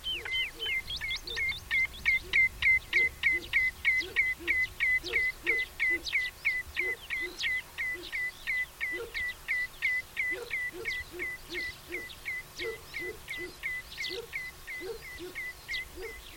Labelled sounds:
Common Redshank (Tringa totanus)
- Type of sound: flight call
- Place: Koko Nur, QingHai Lake, Qinghai province, China
- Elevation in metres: 3200
- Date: 2014-07-02 09:00